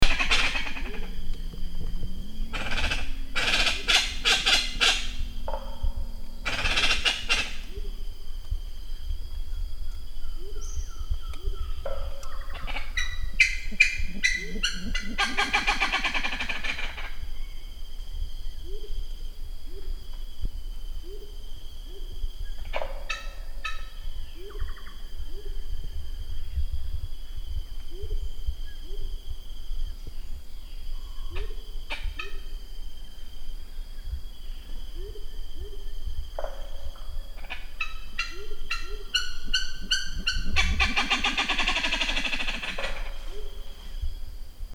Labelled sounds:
Dark-winged Trumpeter (Psophia viridis)
- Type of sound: call, song
- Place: Salto Apiacás, Alta Floresta, MT, Brazil
- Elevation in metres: 220
- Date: 2017-09-24 08:00